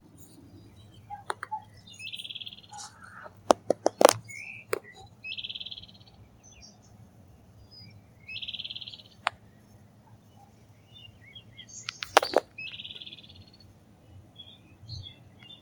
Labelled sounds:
Bran-colored Flycatcher (Myiophobus fasciatus)
- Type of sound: song
- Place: Nuestra Señora del Rosario de Baruta (near Caracas), Baruta, Distrito Capital, Venezuela
- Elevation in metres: 950
- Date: 2022-10-02 11:00
- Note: He was looking for another species and was curious about the sound of the song of the Rhodinocichla rosea. And began to sing